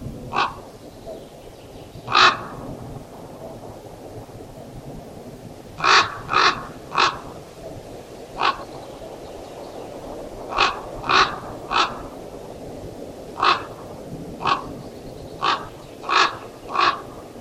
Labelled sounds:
Northern Raven (Corvus corax)
- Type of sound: call